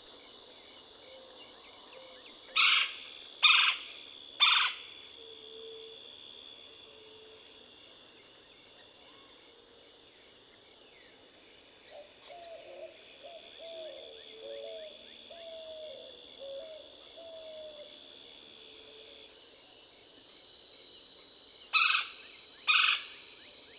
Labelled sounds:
Golden-fronted Woodpecker (Melanerpes aurifrons)
- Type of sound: call